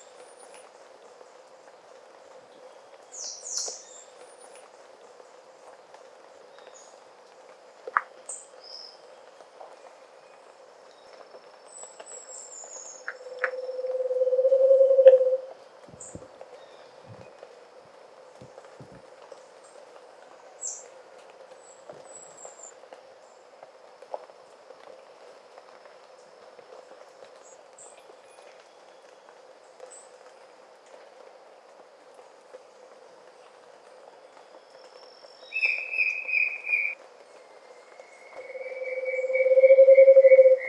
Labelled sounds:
Scaled Antpitta (Grallaria guatimalensis)
- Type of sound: song